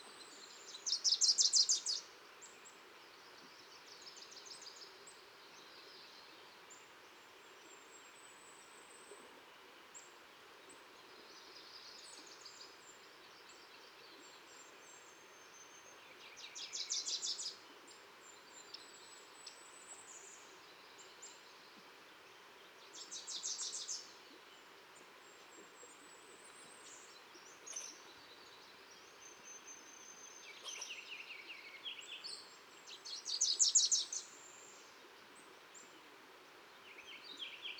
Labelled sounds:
Wilson's Warbler (Cardellina pusilla)
- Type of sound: song
- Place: John Prince Research Forest, Canada
- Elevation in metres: 750
- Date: 2022-05-13 06:00